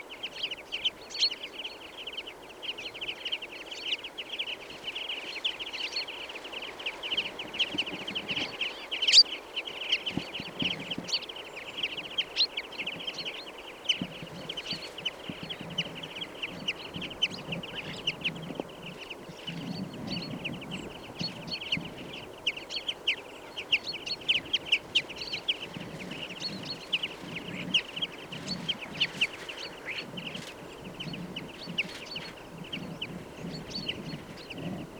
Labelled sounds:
Common Chaffinch (Fringilla coelebs)
- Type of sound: flight call